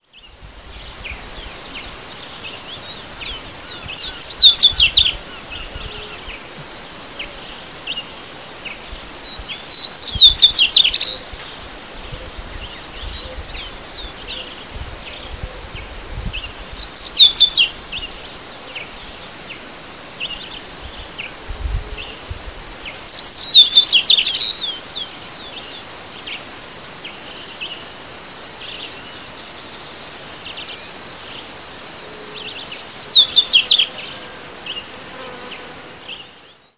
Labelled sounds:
Double-collared Seedeater (Sporophila caerulescens)
- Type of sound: song
- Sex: male
- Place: Monteiro Lobato, São Paulo state, Brazil
- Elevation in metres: 800
- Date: 2012-02-03 10:00